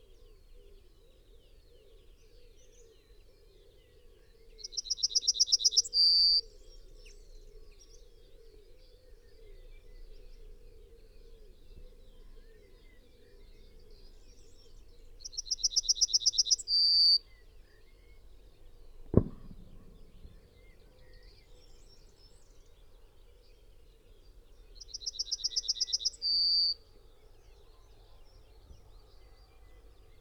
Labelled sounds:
Yellowhammer (Emberiza citrinella)
- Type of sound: song